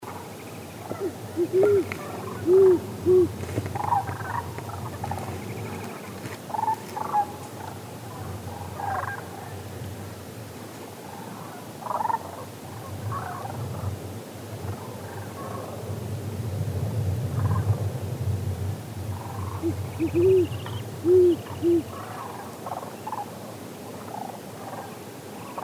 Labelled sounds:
Great Horned Owl (Bubo virginianus)
- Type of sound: song
- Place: Whitewater Draw WA, near McNeal, Cochise Co, Arizona, United States
- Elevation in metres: 1200
- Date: 2014-01-02 05:45
- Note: Hooting from unseen bird moving around perimeter of wetland. Civil twilight has not yet started. Habitat is arid grassland and wetland. Noise below 100 Hz filtered and signal amplified several dB